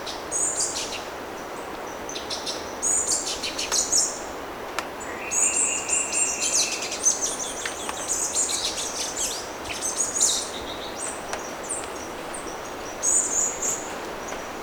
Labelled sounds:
Ochre-breasted Tanager (Chlorothraupis stolzmanni)